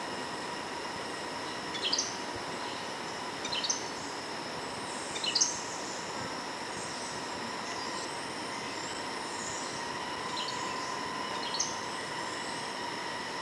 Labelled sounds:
Philippine Leaf Warbler (Phylloscopus olivaceus)
- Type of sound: call
- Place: Davao City, Davao del Sur, Davao Region, Philippines
- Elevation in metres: 1100
- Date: 1985-03-21 11:00
- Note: Two birds in primary forest up in trees, at 1200m